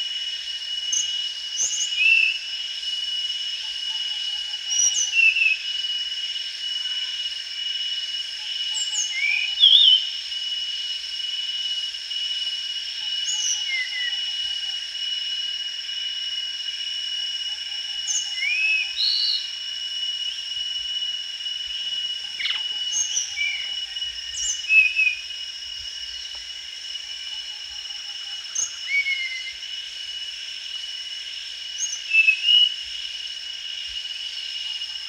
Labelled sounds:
Sunda Blue Flycatcher (Cyornis caerulatus)
- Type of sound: song